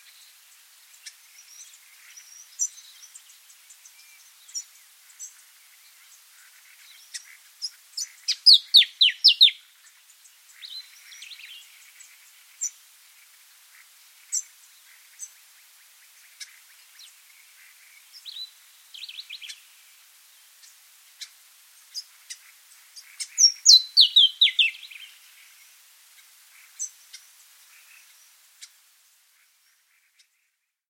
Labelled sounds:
Grey Sunbird (Cyanomitra veroxii)